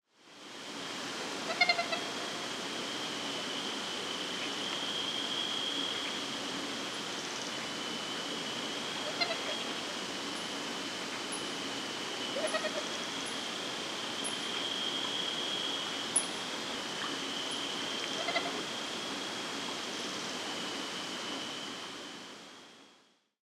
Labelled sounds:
Hoary-headed Grebe (Poliocephalus poliocephalus)
- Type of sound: call
- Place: Mount Wood Homestead area, Sturt NP, New South Wales, Australia
- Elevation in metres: 130
- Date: 2020-08-29 04:30